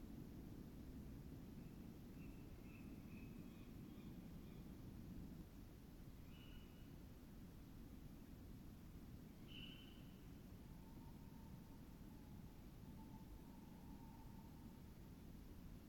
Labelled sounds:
Tawny Owl (Strix aluco)
- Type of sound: call
- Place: Celle (near Nienhagen), Niedersachsen, Germany
- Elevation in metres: 50
- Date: 2021-01-11 04:44